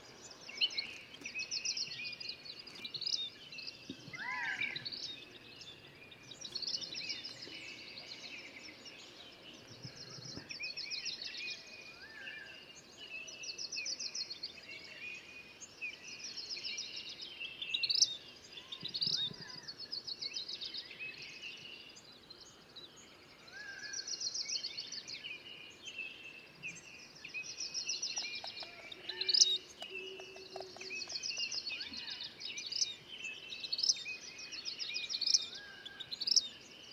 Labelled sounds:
Vermilion Flycatcher (Pyrocephalus obscurus)
- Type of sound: dawn song